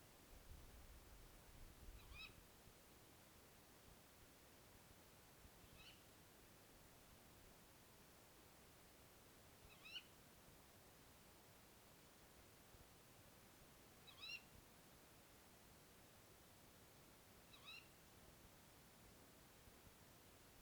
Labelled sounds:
Tawny Owl (Strix aluco)
- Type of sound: call